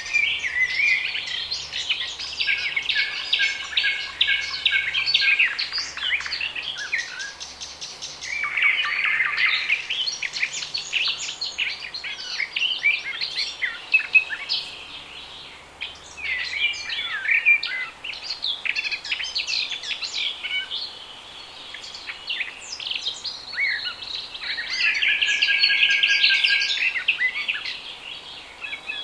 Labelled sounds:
Garden Warbler (Sylvia borin)
- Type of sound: song